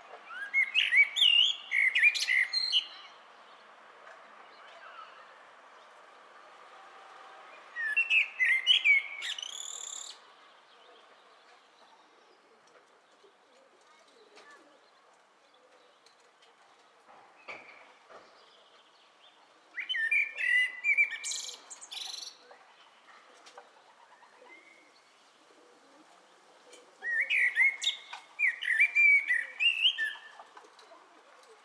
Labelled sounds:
Common Blackbird (Turdus merula)
- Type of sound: song